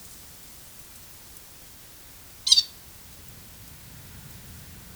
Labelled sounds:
Common Moorhen (Gallinula chloropus)
- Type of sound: call
- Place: Genova Voltri, Rio San Giuliano, Italy
- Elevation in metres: 0
- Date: 2024-03-24 02:11